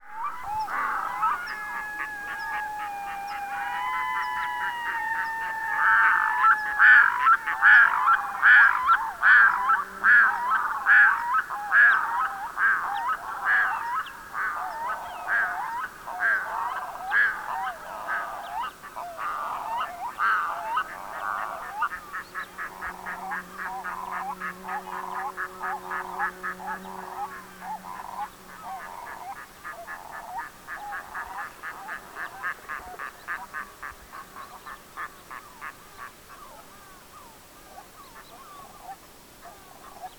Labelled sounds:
Red-throated Loon (Gavia stellata)
- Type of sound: call, song
- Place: Iso Tolkansuo, Utajärvi, Pohjois-Pohjanmaa, Finland
- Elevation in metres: 130
- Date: 2021-07-14 06:25
- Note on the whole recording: Song and "gah-gah" calls